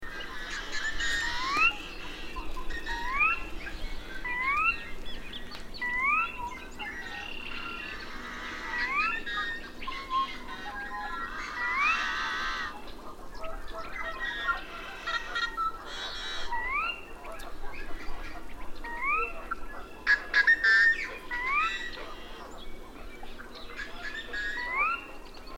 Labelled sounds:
Sora (Porzana carolina)
- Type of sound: km south of Fishing Lake, SK call, song
- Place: Canada
- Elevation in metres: 3
- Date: 2013-05-21 07:23